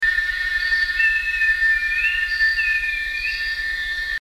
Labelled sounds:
Brown-winged Schiffornis (Schiffornis turdina)
- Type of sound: song
- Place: Bahia; fazenda (Fausto's Fazenda) just to the west of Colonia, near Una, Brazil
- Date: 2004-02-12
- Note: Previously published on AVoCet as AV8210. Certainty: 100%. ID determined by: not specifically indicated; recordist normally sees birds recorded and indicates if any question; matches XC cuts. GPS: rough estimate